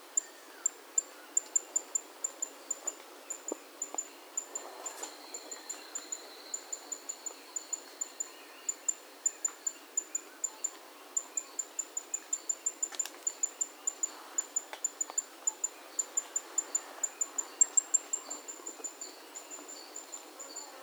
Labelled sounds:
Yellow-bellied Sunbird-Asity (Neodrepanis hypoxantha)
- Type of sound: call